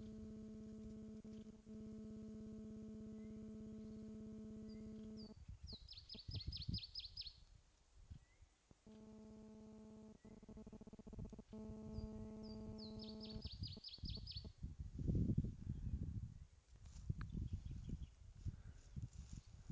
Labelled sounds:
Barratt's Warbler (Bradypterus barratti)
- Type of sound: call